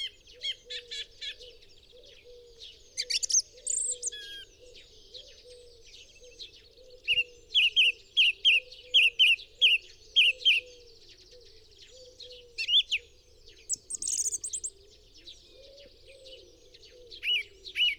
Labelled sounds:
Song Thrush (Turdus philomelos)
- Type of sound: song